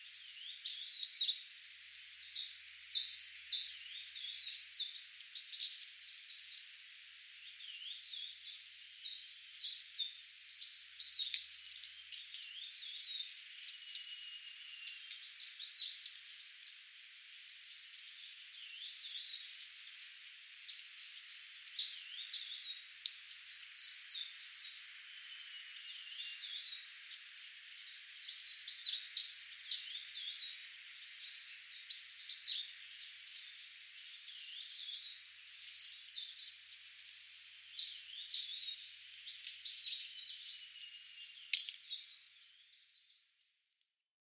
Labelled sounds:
Davison's Leaf Warbler (Phylloscopus intensior)
- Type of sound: song